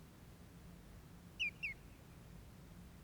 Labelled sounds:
Common Greenshank (Tringa nebularia)
- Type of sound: call
- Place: Gmina Rydzyna (near Dąbcze), leszczyński, wielkopolskie, Poland
- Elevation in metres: 90
- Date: 2019-08-27 03:45
- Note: Nocturnal recording at small water reservoir (40 ha) close to small city. Recorder Zoom H1N